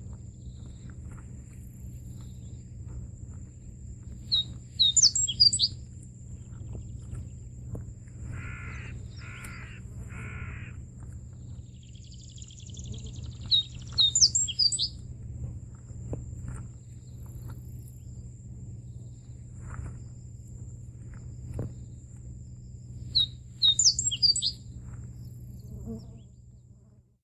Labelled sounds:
Japanese Reed Bunting (Emberiza yessoensis)
- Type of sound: song